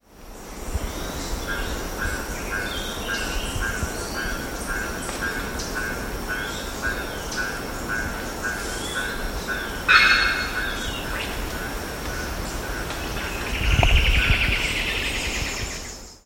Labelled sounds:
Bearded Bellbird (Procnias averano)
- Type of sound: song
- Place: La Escalera, Bolívar, Venezuela
- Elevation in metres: 1400
- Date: 2015-02-09 08:00